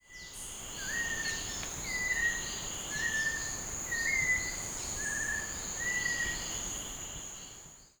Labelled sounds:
White-necked Thrush (Turdus albicollis)
- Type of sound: song
- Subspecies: spodiolaemus
- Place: Arutam community, Ecuador
- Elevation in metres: 950
- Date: 2013-11-03 13:00